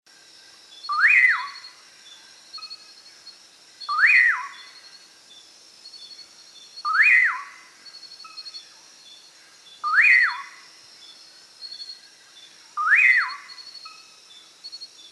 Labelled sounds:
Pauraque (Nyctidromus albicollis)
- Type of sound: song
- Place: Reserva Biológica do Jarú, Ji-Paraná, Rondônia, Brazil
- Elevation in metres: 260
- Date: 2006-09-09 3:01
- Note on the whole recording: DCB 546-15a